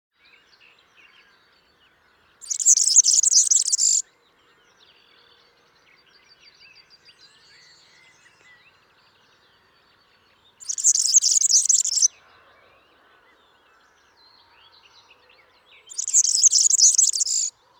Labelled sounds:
European Serin (Serinus serinus)
- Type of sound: song
- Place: Björket, Kivik, Skåne, Sweden
- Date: 2009-05-17